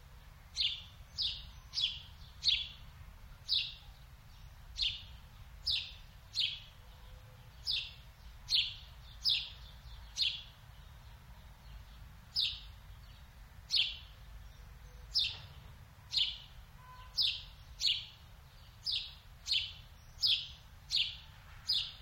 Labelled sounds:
House Sparrow (Passer domesticus)